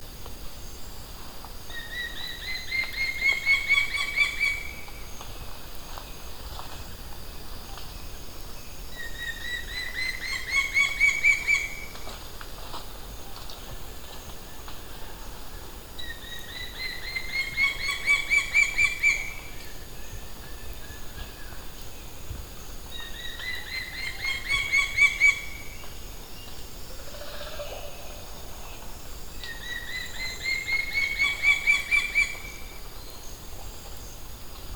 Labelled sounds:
Undulated Antshrike (Frederickena unduliger)
- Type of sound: song
- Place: Moises trail, Sao Gabriel da Cachoeira, Amazonas, Brazil
- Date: 2006-07-23 07:15
- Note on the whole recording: ID certainty 100%. (Archiv. tape 393 side B track 18 seq. A)